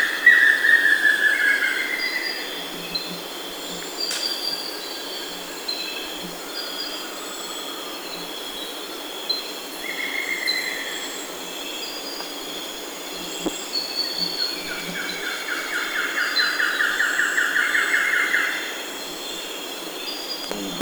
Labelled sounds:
Amazonian Barred Woodcreeper (Dendrocolaptes certhia)
- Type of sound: song